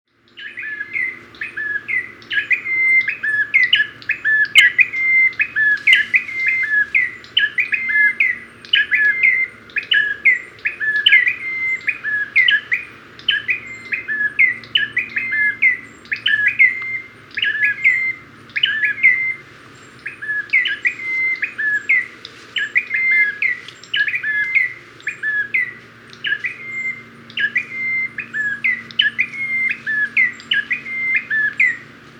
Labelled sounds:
Rufous-tailed Tailorbird (Orthotomus sericeus)
- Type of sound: song
- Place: Pulau Manukan, Tunkun Abdul Rahman NP, Sabah, Borneo, Malaysia
- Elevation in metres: 40
- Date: 2013-12-22 11:21
- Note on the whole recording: Duet song